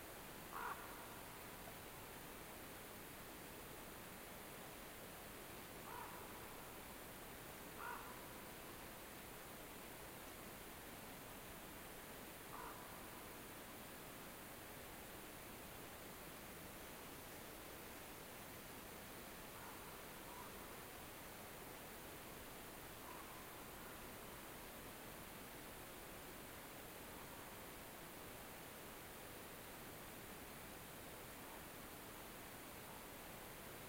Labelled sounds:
Northern Raven (Corvus corax)
- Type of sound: call